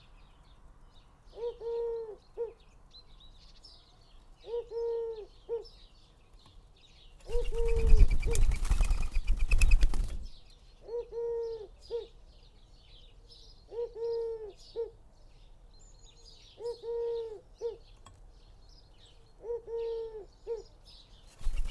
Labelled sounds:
Eurasian Collared Dove (Streptopelia decaocto)